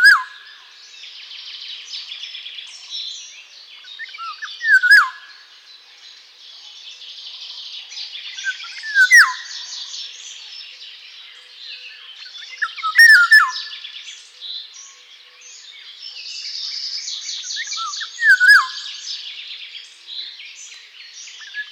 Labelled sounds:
Eurasian Golden Oriole (Oriolus oriolus)
- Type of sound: song